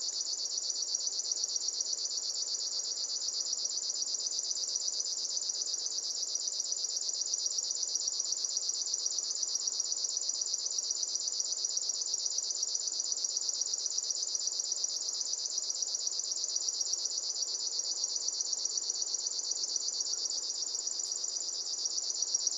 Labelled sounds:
River Warbler (Locustella fluviatilis)
- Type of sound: song